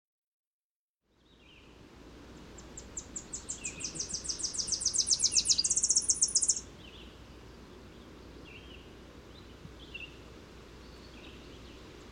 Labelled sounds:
Tennessee Warbler (Leiothlypis peregrina)
- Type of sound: song
- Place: Peace River B (near Goodlow), Peace River, British Columbia, Canada
- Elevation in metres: 750
- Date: 2018-06-16 15:30
- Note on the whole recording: Calling from thick willows. Wind had started to pick-up